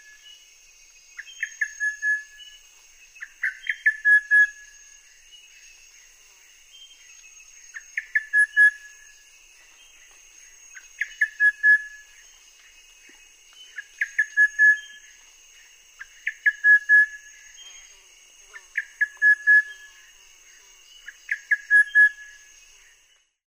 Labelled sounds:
Rufous-winged Illadopsis (Illadopsis rufescens)